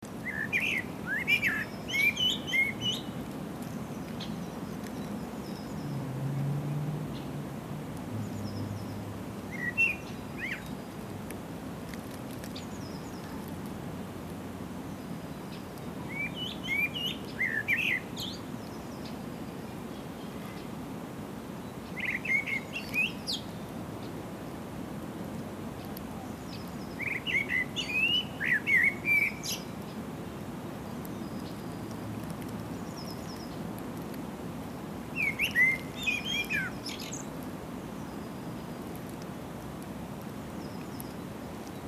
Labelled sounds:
Common Blackbird (Turdus merula)
- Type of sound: song
- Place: Heikkilä, Kirkkonummi, Uusimaa, Finland
- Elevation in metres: 40
- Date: 2015-03-09 17:49